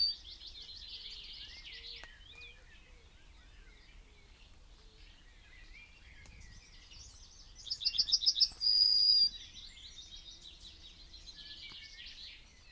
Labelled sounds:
Yellowhammer (Emberiza citrinella)
- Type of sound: song